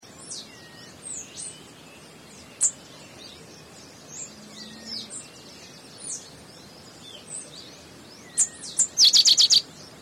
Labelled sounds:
Pale-headed Brushfinch (Atlapetes pallidiceps)
- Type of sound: subsong
- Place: Azuay: upper Yunguilla Valley, Ecuador
- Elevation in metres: 1700
- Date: 2001-02-05 06:05